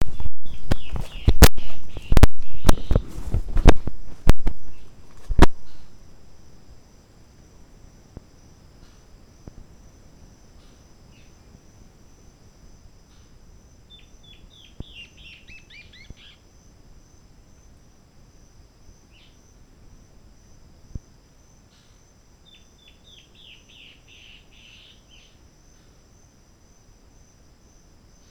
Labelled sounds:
Peruvian Warbling Antbird (Hypocnemis peruviana)
- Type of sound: song
- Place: Peru
- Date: 2009-07-19
- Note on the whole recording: track T2169